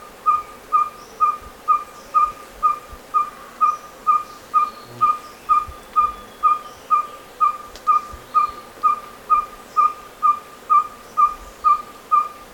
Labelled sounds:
Ferruginous Pygmy Owl (Glaucidium brasilianum)
- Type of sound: song